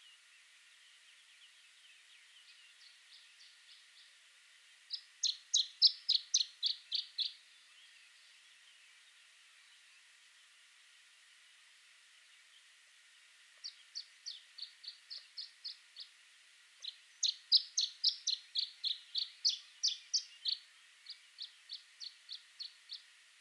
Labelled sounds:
Canary Islands Chiffchaff (Phylloscopus canariensis)
- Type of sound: song